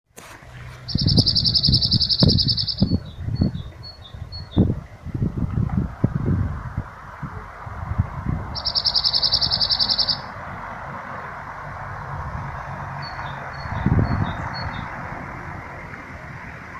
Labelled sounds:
Cirl Bunting (Emberiza cirlus)
- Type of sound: song
- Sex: male
- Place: Voždovac (near Beli Potok), Grad Beograd, Vojvodina, Serbia
- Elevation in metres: 180
- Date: 2017-03-27 17:31